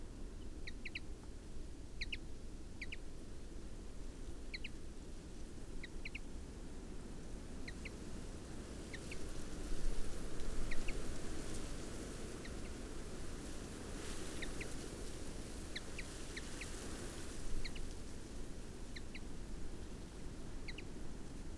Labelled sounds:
Common Linnet (Linaria cannabina)
- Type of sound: call
- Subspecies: cannabina
- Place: Ryedale District (near West Lutton), North Yorkshire, England, United Kingdom
- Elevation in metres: 80
- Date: 2022-09-26 07:19